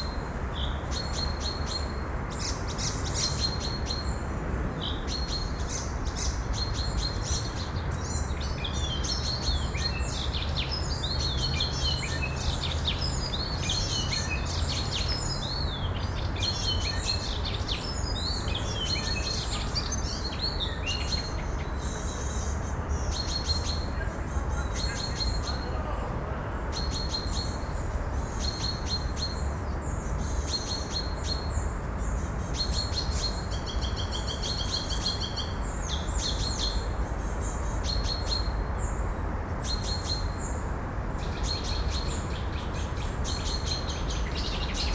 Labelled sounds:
Common Chaffinch (Fringilla coelebs)
- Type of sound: alarm call